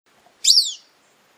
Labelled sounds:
Social Flycatcher (Myiozetetes similis)
- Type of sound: song
- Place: Setor Samambaia, mata seca, perto da UFG-Agronomia, Goiânia-Goiás, Brazil
- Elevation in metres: 750
- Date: 2018-09-18 13:51